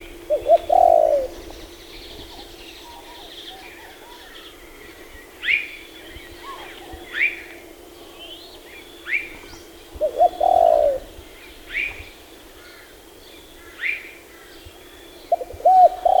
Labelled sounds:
Spotted Dove (Spilopelia chinensis)
- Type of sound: call, song
- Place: Banksia Beach, Moreton Bay Regional, Queensland, Australia
- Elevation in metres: 10
- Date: 2016-12-29 06:30
- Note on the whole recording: Landscaped streets adjoining golf course. Juvenile Noisy Friarbird begging in background. 'Chips' by White-cheeked Honeyeater